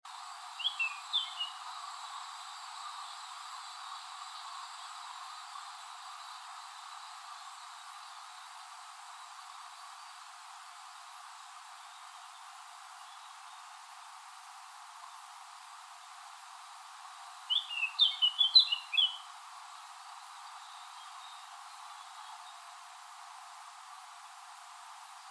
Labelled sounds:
Eurasian Blackcap (Sylvia atricapilla)
- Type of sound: song
- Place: Bobingen / Schwettinger -in Bayern, Germany
- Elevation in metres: 516
- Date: 2018-07-11